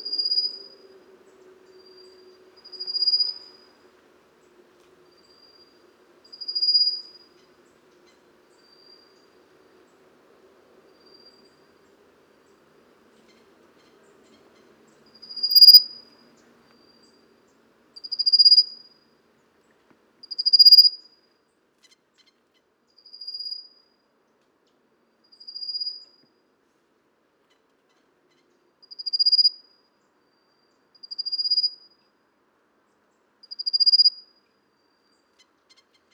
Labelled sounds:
Rufous-faced Warbler (Abroscopus albogularis)
- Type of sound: song